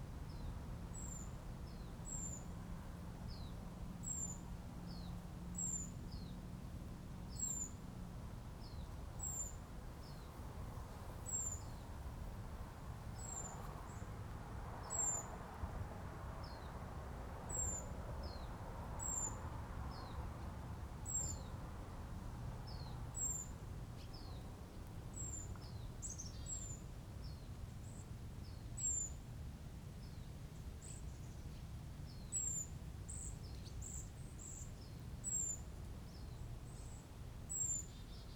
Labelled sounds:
Cedar Waxwing (Bombycilla cedrorum)
- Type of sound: alarm call